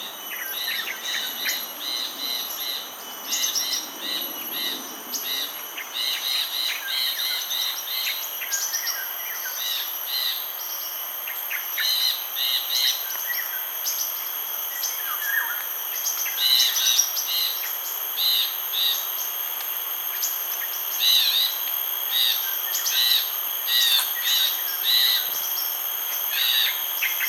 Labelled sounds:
Cinereous Bulbul (Hemixos cinereus)
- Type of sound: song
- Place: Telok Blangah Hill Park, Singapore
- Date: 2019-11-14 06:08